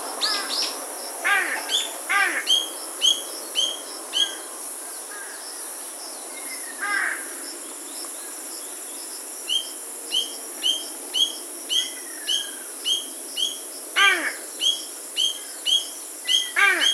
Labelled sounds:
Large-billed Crow (Corvus macrorhynchos)
- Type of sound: call